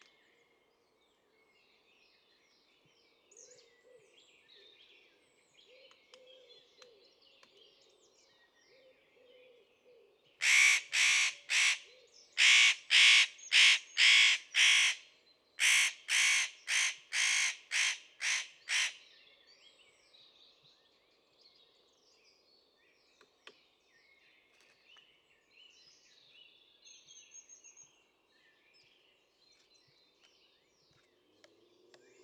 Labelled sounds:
Spotted Nutcracker (Nucifraga caryocatactes)